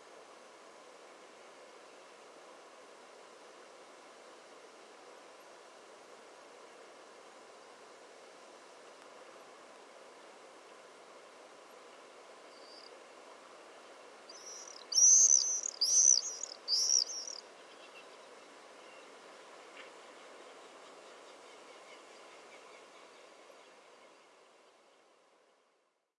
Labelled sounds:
Common Swift (Apus apus)
- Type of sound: call